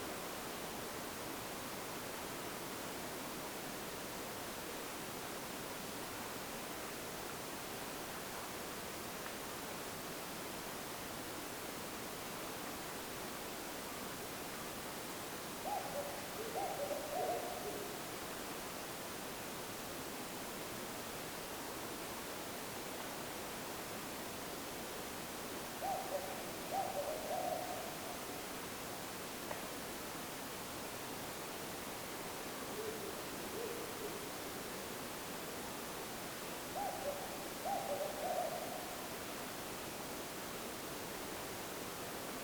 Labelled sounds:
African Wood Owl (Strix woodfordii)
- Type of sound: song